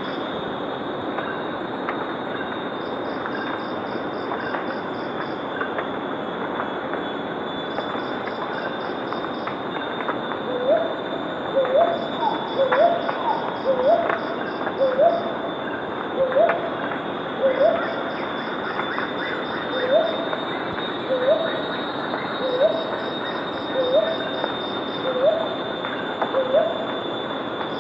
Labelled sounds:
Brown Hawk-Owl (Ninox scutulata)
- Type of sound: song